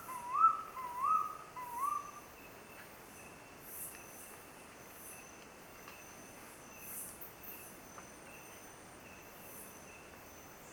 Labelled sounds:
Oriental Bay Owl (Phodilus badius)
- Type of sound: song